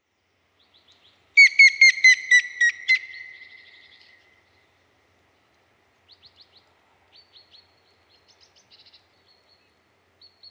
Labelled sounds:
Grey-headed Woodpecker (Picus canus)
- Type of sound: song
- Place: Kåddis, Umeå, Västerbottens län, Sweden
- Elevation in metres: 60
- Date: 2022-10-28 09:00